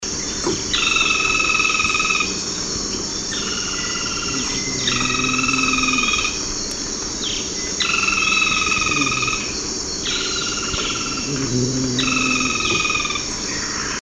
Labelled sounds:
Olive-backed Foliage-gleaner (Automolus infuscatus)
- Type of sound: song
- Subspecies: infuscatus
- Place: Sucumbíos: 'La Selva Jungle Lodge', n bank Río Napo, Ecuador
- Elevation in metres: 230
- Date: 1992-01-22